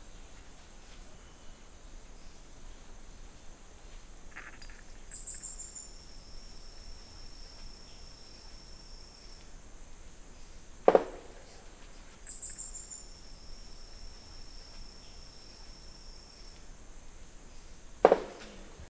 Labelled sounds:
Crimson-bellied Woodpecker (Campephilus haematogaster)
- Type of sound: drumming